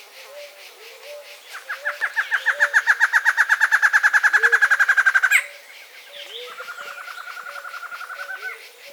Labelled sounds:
Barred Antshrike (Thamnophilus doliatus)
- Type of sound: song
- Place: Mana Dulce, Cundinamarca, Colombia
- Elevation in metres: 380
- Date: 2020-03-24 09:30